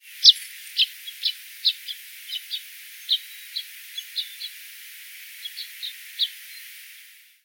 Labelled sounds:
Tawny Pipit (Anthus campestris)
- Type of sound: call, flight call
- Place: Langenargen Hungerberg Bodenseekreis FN, Baden-Württemberg, Germany
- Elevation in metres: 400
- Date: 2015-09-19 14:00